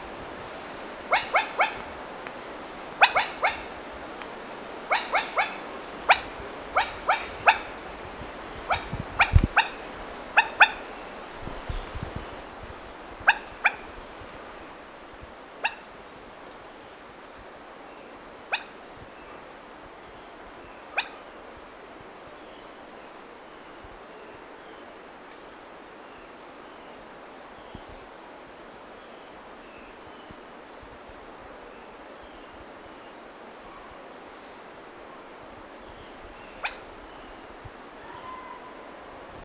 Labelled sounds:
Black-throated Huet-huet (Pteroptochos tarnii)
- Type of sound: call